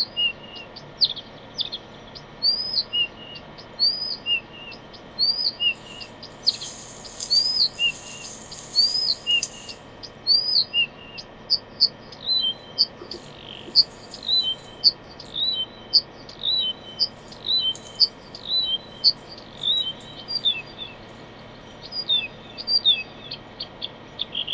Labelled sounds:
Blyth's Reed Warbler (Acrocephalus dumetorum)
- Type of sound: song